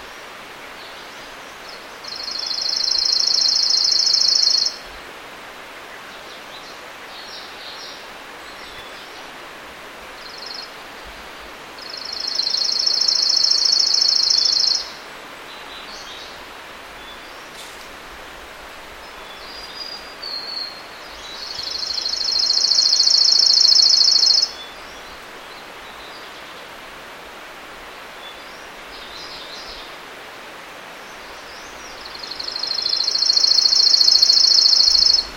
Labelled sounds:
Emei Leaf Warbler (Phylloscopus emeiensis)
- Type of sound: song